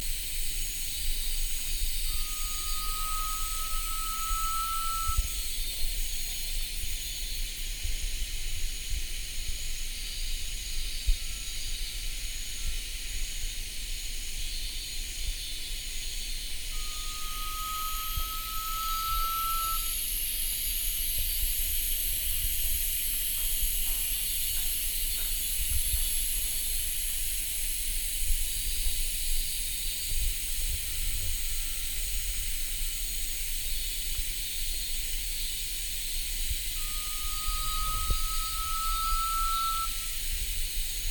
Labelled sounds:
Garnet Pitta (Erythropitta granatina)
- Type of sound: song
- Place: Planted Forests Zone, Wildlife Buffer, Sarawak, Malaysia
- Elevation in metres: 60
- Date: 2011-03-22 17:14